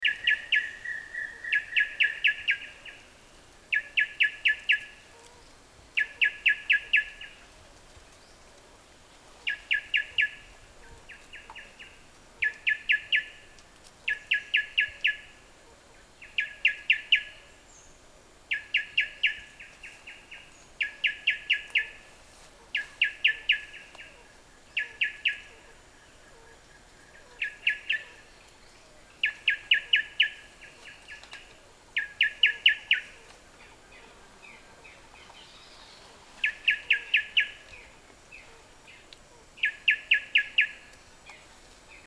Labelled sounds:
Pin-striped Tit-Babbler (Mixornis gularis)
- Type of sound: song
- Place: Sangkrous Preychheu Community Forest, Cambodia
- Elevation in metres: 60
- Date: 2010-11-12 06:50
- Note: an abundant species at the edge of the forest in logged, burnt habitats with bamboo